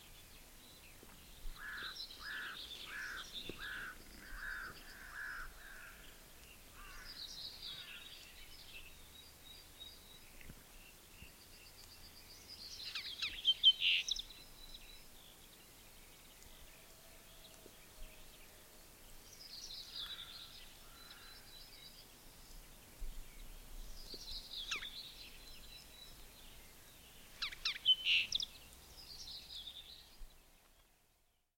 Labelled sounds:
Common Linnet (Linaria cannabina)
- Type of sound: song